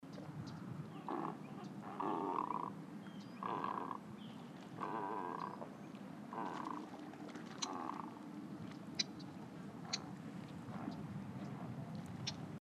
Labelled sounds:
Great Egret (Ardea alba)
- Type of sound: call
- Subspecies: egretta
- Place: San José del Cabo, Los Cabos, Baja California Sur, Mexico
- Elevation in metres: 20
- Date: 2019-02-22 09:52
- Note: one Great Egret calling after taking off in short-distance, low level flight